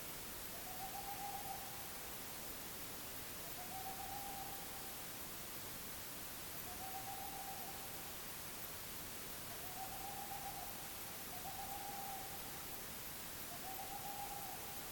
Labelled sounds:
Boreal Owl (Aegolius funereus)
- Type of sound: song